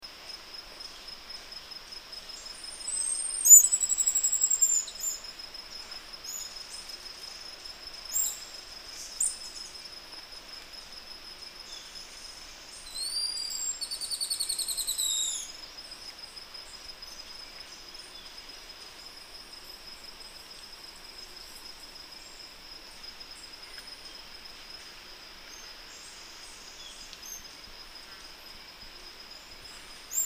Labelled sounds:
Scarlet-breasted Fruiteater (Pipreola frontalis)
- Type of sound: call, song? and calls
- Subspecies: squamipectus
- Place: Puerto Minero, Zamora-Chinchipe, Ecuador
- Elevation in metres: 1400
- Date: 2012-04-07 08:50
- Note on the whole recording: response to playback from a pair of birds. Almost all the vocalizations in this cut are from the male, but the female gives the louder single note call near the beginning of the cut